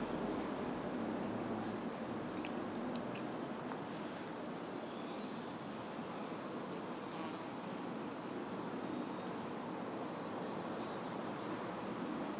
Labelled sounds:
Common Swift (Apus apus)
- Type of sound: call